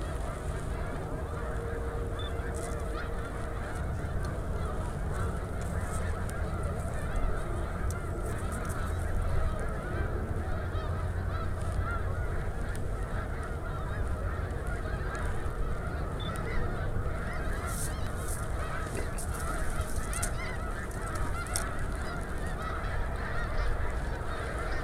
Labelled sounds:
Snow Goose (Anser caerulescens)